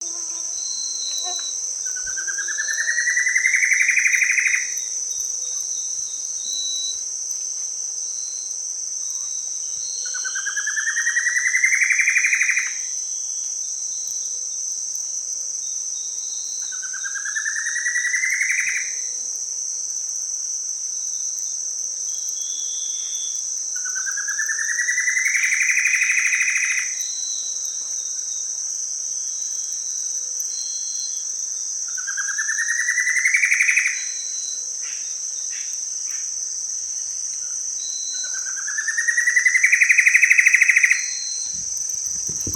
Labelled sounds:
Plumbeous Antbird (Myrmelastes hyperythrus)
- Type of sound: song
- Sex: male
- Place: Uarini, State of Amazonas, Brazil
- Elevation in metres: 40
- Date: 2018-04-02 07:30